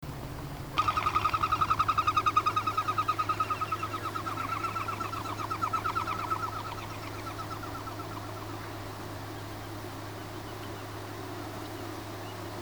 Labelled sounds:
Barrow's Goldeneye (Bucephala islandica)
- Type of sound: in fly
- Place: Northeast, Iceland
- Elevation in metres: 280
- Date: 1996-06-09